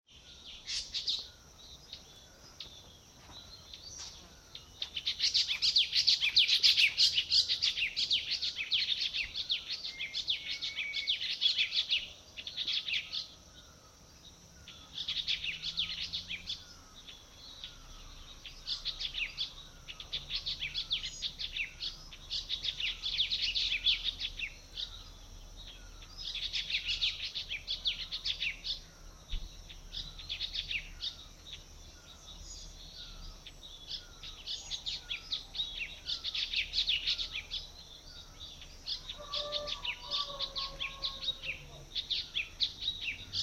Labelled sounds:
Ashy Drongo (Dicrurus leucophaeus)
- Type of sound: call
- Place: 20th Mile, Pedong, West Bengal, India
- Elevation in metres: 1700
- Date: 2016-06-22 16:00
- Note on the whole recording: Adult with a yellow gaped juvenile, the same birds as in XC329164